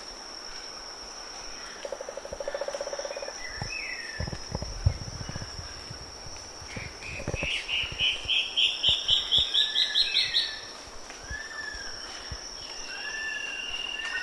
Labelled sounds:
Saturnine Antshrike (Thamnomanes saturninus)
- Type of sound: song